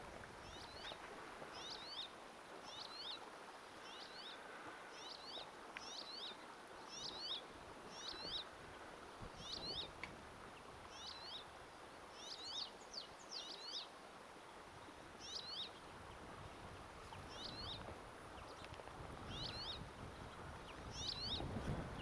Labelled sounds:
Rock Sparrow (Petronia petronia)
- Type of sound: song
- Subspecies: barbara
- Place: Oukaimeden, Al Haouz, Marrakesh-Safi, Morocco
- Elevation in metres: 2600
- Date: 2022-03-04 09:00